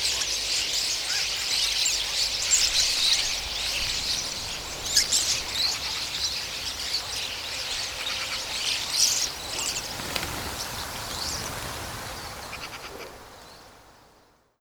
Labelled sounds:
Common Starling (Sturnus vulgaris)
- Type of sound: call